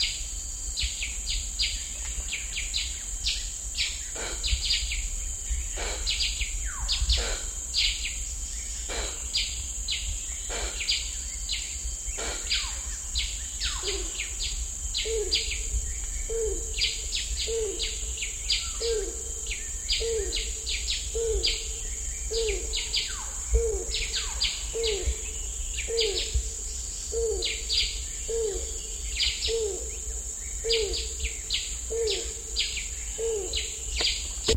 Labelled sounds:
Bornean Ground Cuckoo (Carpococcyx radiceus)
- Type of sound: song